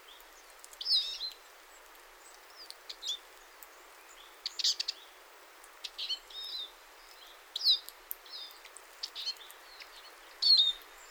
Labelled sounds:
Eurasian Siskin (Spinus spinus)
- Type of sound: call